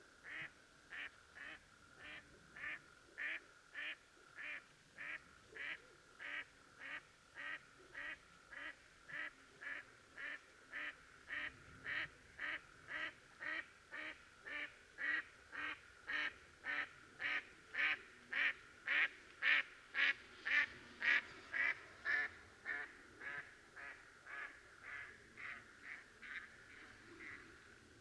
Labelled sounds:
Mallard (Anas platyrhynchos)
- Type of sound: alarm call
- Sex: male
- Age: adult
- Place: Tierras de Cantalejo y Santa María la Real de Nieva (near Martín Muñoz de las Posadas), Segovia, Castile and León, Spain
- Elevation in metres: 850
- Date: 2022-03-18 20:00
- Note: Flying mallard approaching the lagoon until finally landing. Habitat: gravel pit